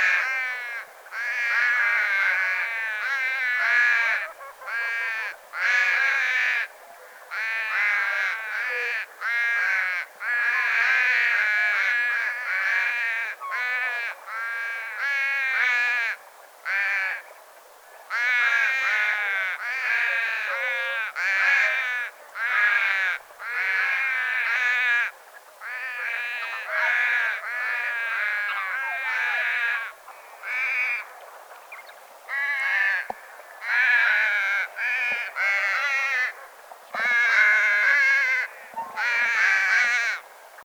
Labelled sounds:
Little Crow (Corvus bennetti)
- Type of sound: call